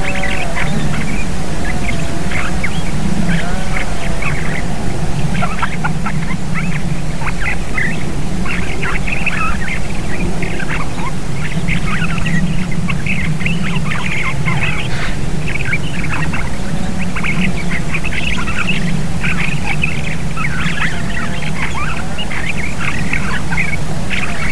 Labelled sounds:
Fieldfare (Turdus pilaris)
- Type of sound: song